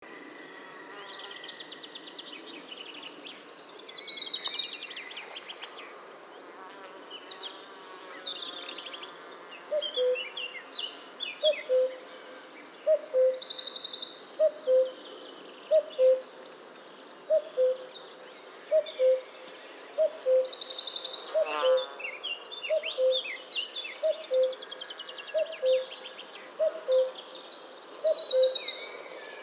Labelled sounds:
Common Cuckoo (Cuculus canorus)
- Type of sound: song
- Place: Val-Maravel, Drome, Rhone-Alpes, France
- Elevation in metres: 1200
- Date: 2013-06-16 08:30